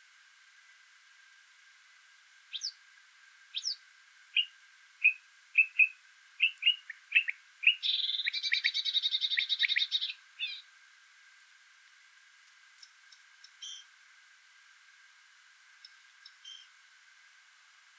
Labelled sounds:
Marsh Warbler (Acrocephalus palustris)
- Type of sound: song